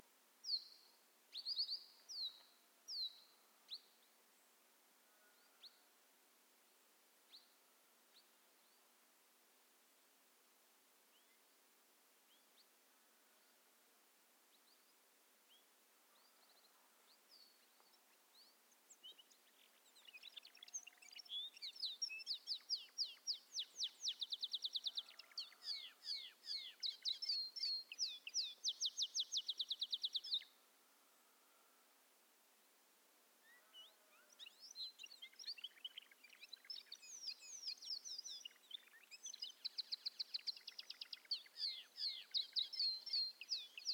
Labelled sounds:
Atlantic Canary (Serinus canaria)
- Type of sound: call, song
- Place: Isla de la Palma (near Tijarafe), Santa Cruz de Tenerife, Canary Islands, Spain
- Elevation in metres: 1000
- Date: 2013-02-19 18:00